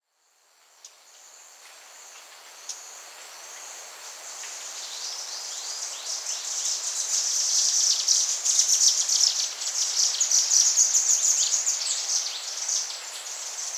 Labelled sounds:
Burmese Nuthatch (Sitta neglecta)
- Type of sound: song
- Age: adult
- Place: Kirirom National Park (near Traeng Trayueng), Phnom Sruoch, Kampong Speu Province, Cambodia
- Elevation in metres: 650
- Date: 2023-09-17 10:00